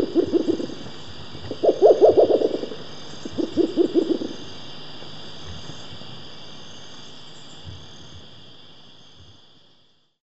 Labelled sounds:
Tawny-browed Owl (Pulsatrix koeniswaldiana)
- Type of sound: song